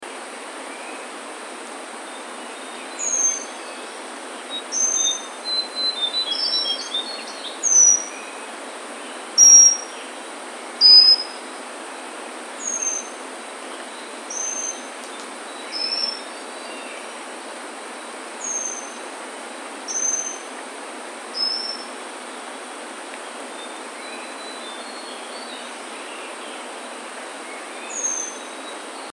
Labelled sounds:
Pygmy Cupwing (Pnoepyga pusilla)
- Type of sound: song
- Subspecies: rufa
- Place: Gunung Halimun National Park, Java, Indonesia
- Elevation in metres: 1000
- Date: 2012-11-03 08:00